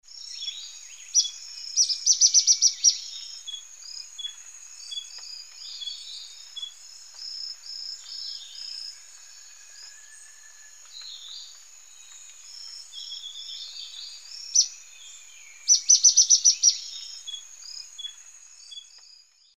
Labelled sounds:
Ornate Flycatcher (Myiotriccus ornatus)
- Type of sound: dawn song
- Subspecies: stellatus
- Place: Imbabura: N of Salto del Tigre, Ecuador
- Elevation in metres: 600